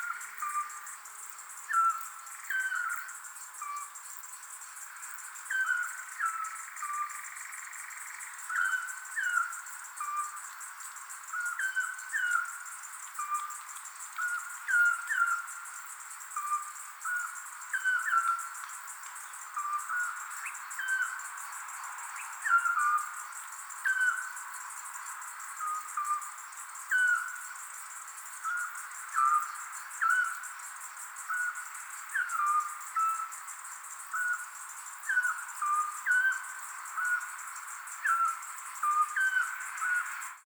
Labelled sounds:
Eurasian Scops Owl (Otus scops)
- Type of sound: song